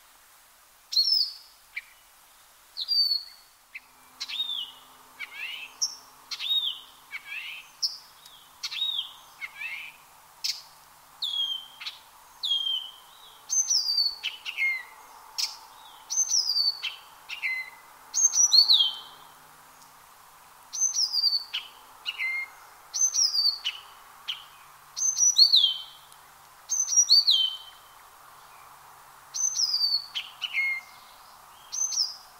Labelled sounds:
Blyth's Reed Warbler (Acrocephalus dumetorum)